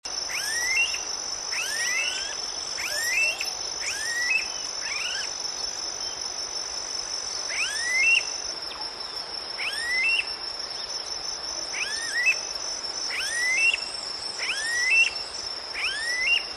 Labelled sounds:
Smooth-billed Ani (Crotophaga ani)
- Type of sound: call
- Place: Pachicutza, El Pangui, Zamora Chinchipe, Ecuador
- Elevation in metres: 1600
- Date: 2013-04-06 10:30